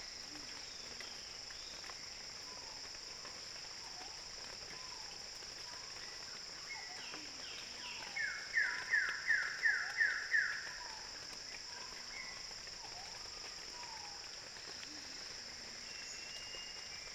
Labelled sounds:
Wilson's Bird-of-paradise (Diphyllodes respublica)
- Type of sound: song